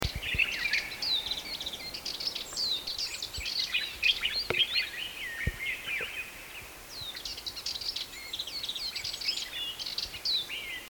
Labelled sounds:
Sardinian Warbler (Curruca melanocephala)
- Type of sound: song
- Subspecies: melanocephala
- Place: Tafraoute, Anti-Atlas, Morocco
- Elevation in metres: 1050
- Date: 2009-02-17 09:00